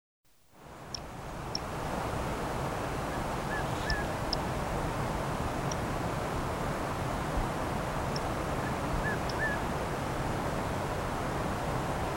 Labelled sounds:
Andean Tit-Spinetail (Leptasthenura andicola)
- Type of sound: call
- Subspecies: andicola
- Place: Colombia Finca Buenos Aires, vereda Cocora (Quebrada Cardenas), Quindio, Colombia
- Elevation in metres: 3700
- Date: 1998-11-23 07:44